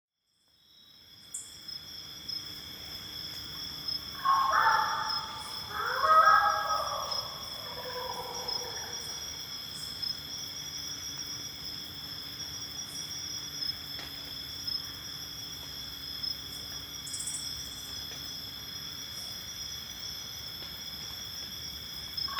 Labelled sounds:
Orange-footed Scrubfowl (Megapodius reinwardt)
- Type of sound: song
- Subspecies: castanonotus
- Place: Mona Mona, Mareeba Shire, Queensland, Australia
- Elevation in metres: 460
- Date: 2023-02-10 04:00